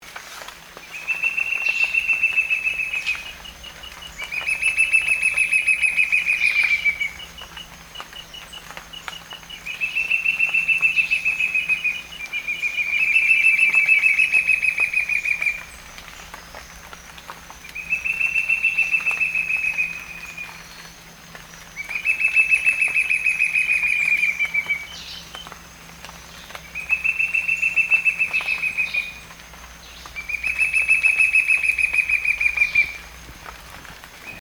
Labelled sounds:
Western Fire-eye (Pyriglena maura)
- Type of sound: song
- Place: Colibri Trail, Rio Ayampe Reserve, Manabí Province, Ecuador
- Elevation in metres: 30
- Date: 2017-12-12 07:30
- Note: In understory of dry forest about 30ft away. Three individuals countersinging